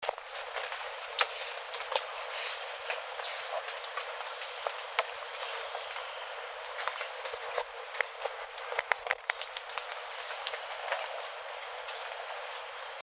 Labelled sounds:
White-bearded Hermit (Phaethornis hispidus)
- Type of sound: flight call
- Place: Porto Velho, Rondônia, Brazil
- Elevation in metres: 110
- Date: 2011-10-22 09:30